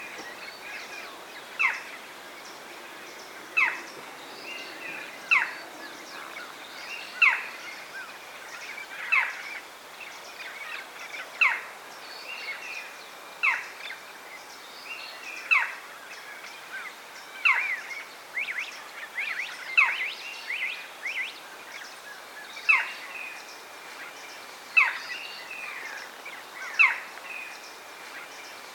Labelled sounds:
Barred Forest Falcon (Micrastur ruficollis)
- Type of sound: call, song
- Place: Miguelito Pipeline Rd., Cochabamba dept., Bolivia
- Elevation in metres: 1700
- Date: 2022-08-16 06:43